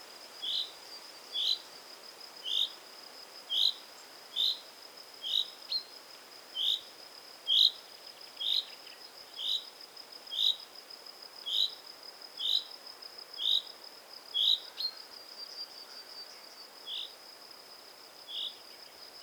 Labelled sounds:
Common Chaffinch (Fringilla coelebs)